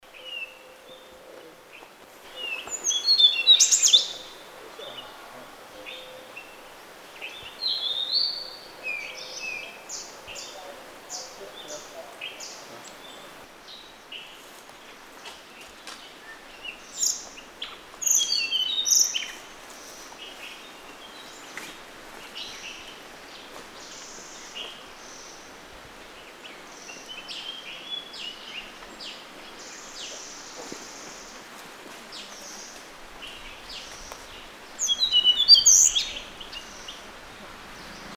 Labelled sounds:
Tickell's Blue Flycatcher (Cyornis tickelliae)
- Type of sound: song
- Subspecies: tickelliae
- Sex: male
- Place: Melghat Tiger Reserve, Maharashtra, India
- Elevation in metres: 650
- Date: 2015-01-23 12:17